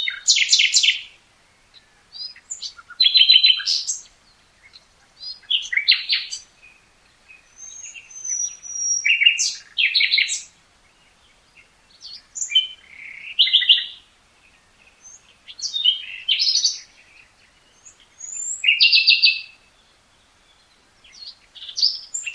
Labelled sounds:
Common Nightingale (Luscinia megarhynchos)
- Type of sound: song